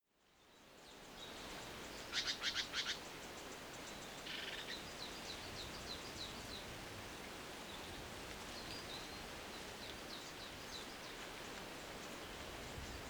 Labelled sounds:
Great Tit (Parus major)
- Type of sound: call
- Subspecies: excelsus
- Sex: female, male
- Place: Ain Soltane, Ghardimaou, Gouvernorat de Jendouba, Tunisia
- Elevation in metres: 1000
- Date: 2015-05-15 09:30
- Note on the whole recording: Territorial conflict between two pairs with an African Blue Tit nearby (for exemple at 00:04 or 00:17)